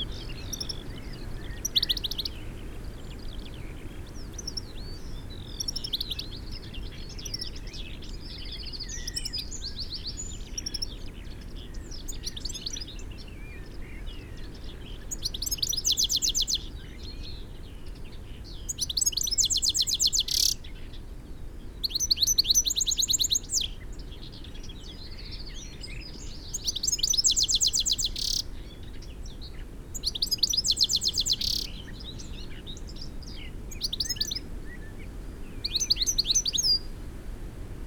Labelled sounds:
European Goldfinch (Carduelis carduelis)